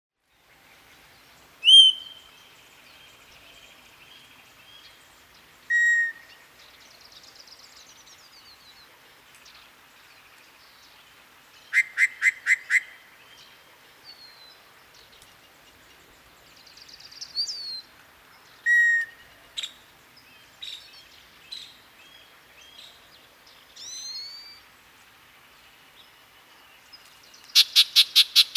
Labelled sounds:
Yellow-breasted Chat (Icteria virens)
- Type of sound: song
- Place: Mission Trails Regional Park (from visitor center to Old Mission Dam area), San Diego, California, United States
- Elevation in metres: 80
- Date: 2019-06-22 08:07